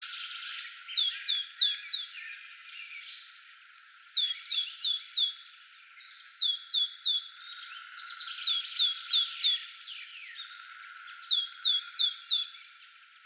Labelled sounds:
Great Tit (Parus major)
- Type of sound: call, imitation, song
- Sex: male
- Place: Cheboksary, gorod Cheboksary, Республика Чувашская - Чувашия, Russian Federation
- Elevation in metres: 190
- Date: 2014-04-14 08:30